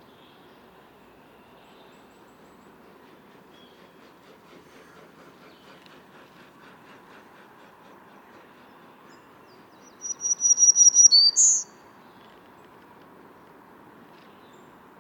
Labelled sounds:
Black-throated Green Warbler (Setophaga virens)
- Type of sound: song